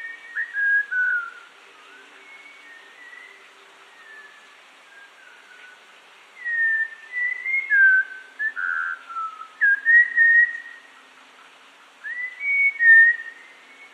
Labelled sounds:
Malabar Whistling Thrush (Myophonus horsfieldii)
- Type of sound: song